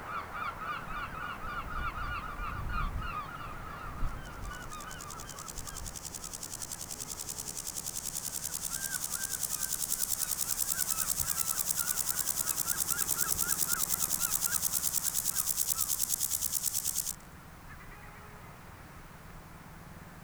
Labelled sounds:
Chorthippus binotatus
- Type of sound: calling song
- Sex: male
- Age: adult
- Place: Bretagne, Crozon, E. Pointe des Grottes, France
- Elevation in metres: 50
- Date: 1992-07-26 14:00
- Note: veel wind, social: m